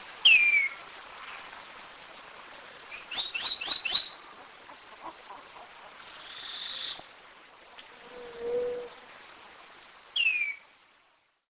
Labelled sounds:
Carib Grackle (Quiscalus lugubris)
- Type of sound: call